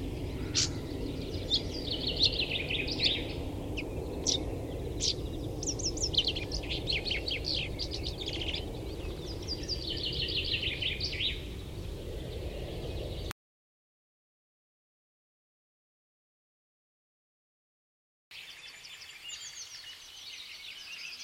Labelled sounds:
Red-backed Shrike (Lanius collurio)